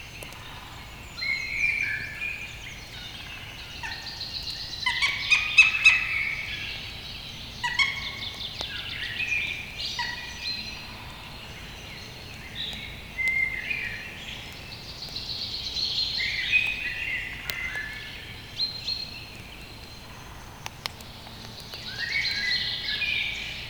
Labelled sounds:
Northern Goshawk (Accipiter gentilis)
- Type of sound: call
- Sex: female
- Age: adult
- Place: Gemeinde Düns (near Düns), Feldkirch, Vorarlberg, Austria
- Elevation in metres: 650
- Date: 2021-02-27 08:05
- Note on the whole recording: forest with old trees, mainly spruce and fir, small forest gap, female perched on a tree and calling for many minutes, misty morning, water drops from the trees, see also XC624902